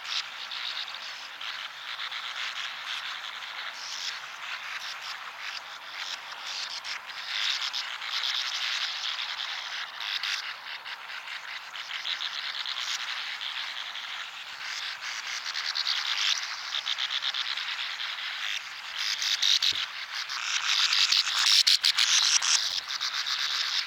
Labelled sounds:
Sand Martin (Riparia riparia)